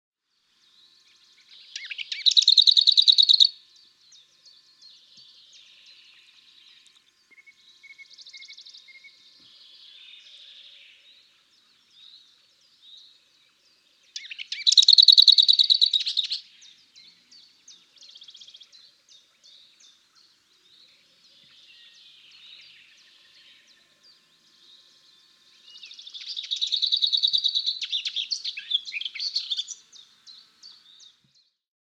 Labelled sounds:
Lesser Whitethroat (Curruca curruca)
- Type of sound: song, subsong
- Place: Le Dévoluy, Hautes-Alpes, Provence-Alpes-Côte d'Azur, France
- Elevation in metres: 1000
- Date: 2011-05-17